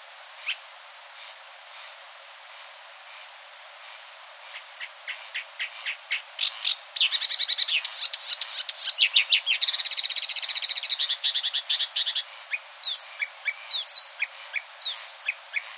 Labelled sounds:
Marsh Warbler (Acrocephalus palustris)